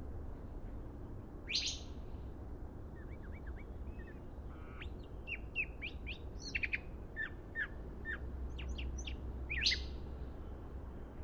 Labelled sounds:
Curve-billed Thrasher (Toxostoma curvirostre)